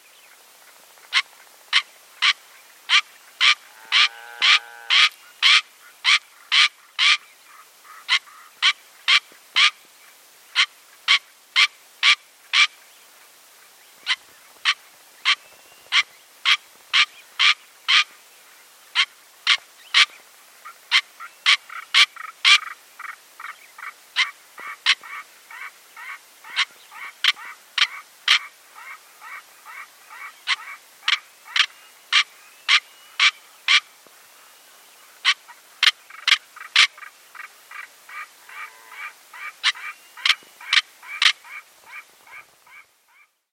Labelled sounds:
Northern Black Korhaan (Afrotis afraoides)
- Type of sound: song